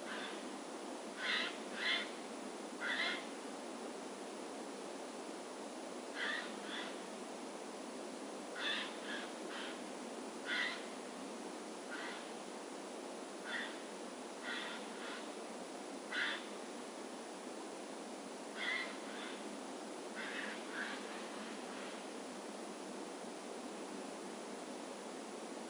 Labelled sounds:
Eurasian Jay (Garrulus glandarius)
- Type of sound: alarm call